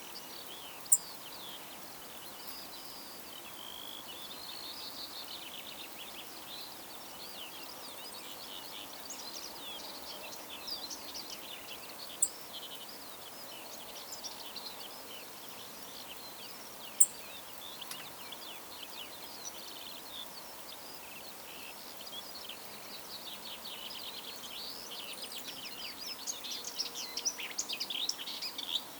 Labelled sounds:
Song Thrush (Turdus philomelos)
- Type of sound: call
- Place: Davron, Yvelines, Île-de-France, France
- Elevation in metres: 110
- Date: 2020-04-09 07:00